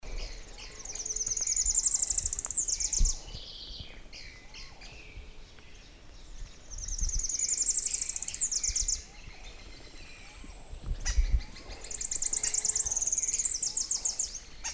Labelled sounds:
Tropical Parula (Setophaga pitiayumi)
- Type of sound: song
- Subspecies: pitiayumi
- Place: Salta: Gallinato, 1370 m, Argentina
- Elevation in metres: 1370
- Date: 2015-10-31 06:20